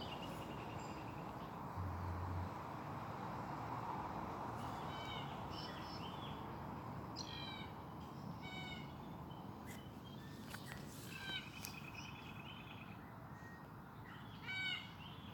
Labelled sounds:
Red-tailed Black Cockatoo (Calyptorhynchus banksii)
- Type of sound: call, flight call
- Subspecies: banksii
- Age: adult
- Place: Nightcliff, Darwin Municipality, Northern Territory, Australia
- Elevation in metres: 10
- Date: 2022-04-02 09:20
- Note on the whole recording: stray calls from two birds in tree, later joined by more birds flying in and landing in same tree, joining the birds already there with loud raucous calls